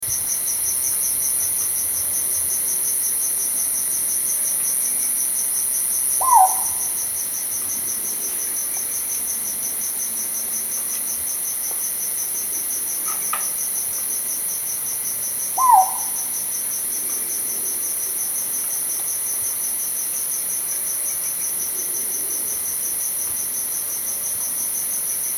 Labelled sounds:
Collared Scops Owl (Otus lettia)
- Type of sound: call
- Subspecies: lettia
- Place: Doi Inthanon National Park, North Western Thailand, Thailand
- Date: 1998-01-12
- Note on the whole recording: repeated night time call